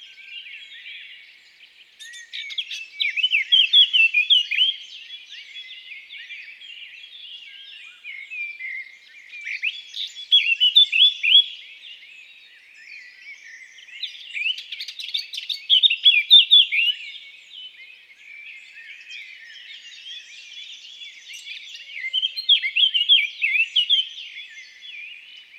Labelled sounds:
Eurasian Blackcap (Sylvia atricapilla)
- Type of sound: song